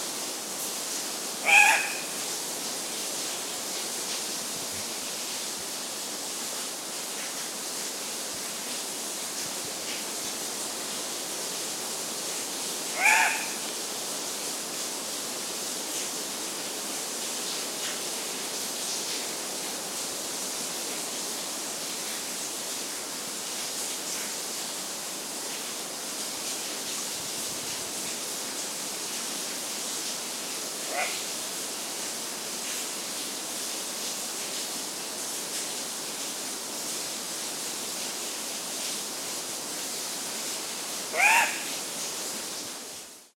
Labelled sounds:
Andean Cock-of-the-rock (Rupicola peruvianus)
- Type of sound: call